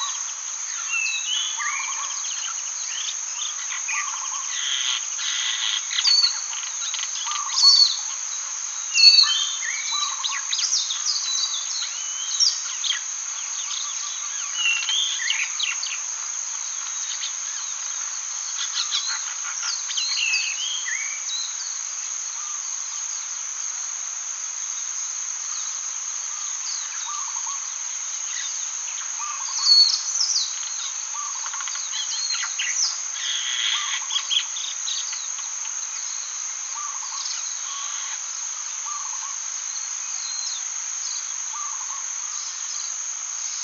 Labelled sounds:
Zebra Dove (Geopelia striata)